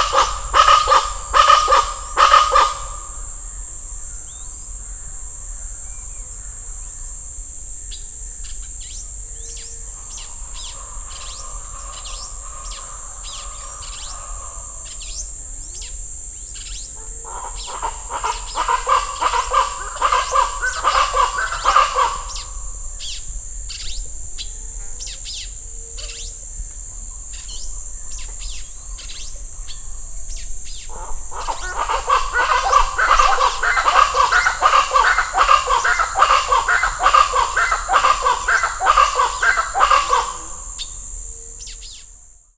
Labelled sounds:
Little Chachalaca (Ortalis motmot)
- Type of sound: song